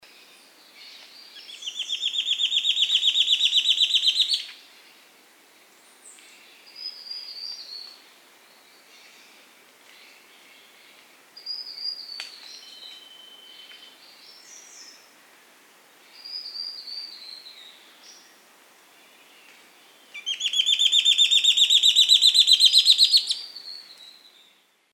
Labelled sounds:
Rufous Gnateater (Conopophaga lineata)
- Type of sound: Song
- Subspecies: vulgaris
- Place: Brazil Boraceia Biological Station, SP state, Brazil
- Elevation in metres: 825
- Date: 2000-04-06 06:36